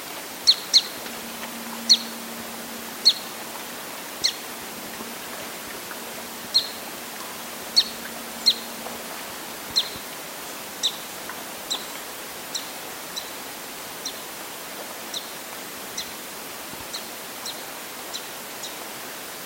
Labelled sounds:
Song Sparrow (Melospiza melodia)
- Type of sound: call, flight call
- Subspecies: melodia
- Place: Croton Point Park, Croton-on-Hudson, Westchester County, New York, United States
- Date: 2014-01-26 04:42
- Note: Bird started off giving higher-pitched and more unusual calls than normal, then flew off sounding more normal